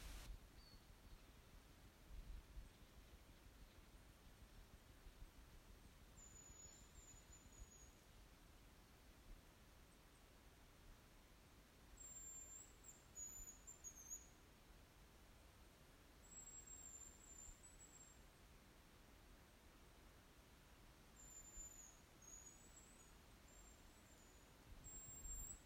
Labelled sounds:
Hazel Grouse (Tetrastes bonasia)
- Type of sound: song
- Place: Örnsköldsvik Municipality, Västernorrlands län, Sweden
- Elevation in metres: 200
- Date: 2019-10-05 12:30
- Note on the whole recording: At least 6 birds